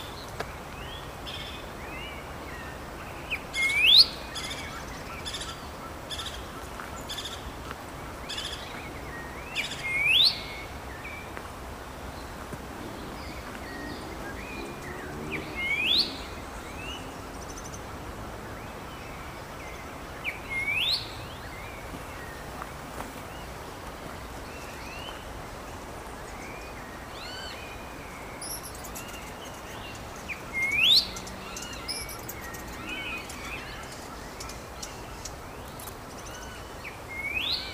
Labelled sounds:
Cinnamon-bellied Saltator (Saltator grandis)